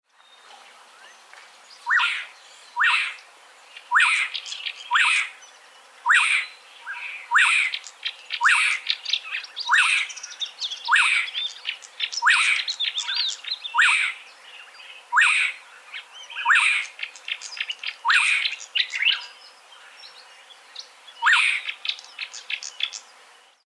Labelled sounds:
Black-headed Gonolek (Laniarius erythrogaster)
- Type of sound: duet, song
- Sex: female, male
- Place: Paraa, Murchinson Falls National Park, NW Uganda, Uganda
- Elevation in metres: 650
- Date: 2015-03-12 07:05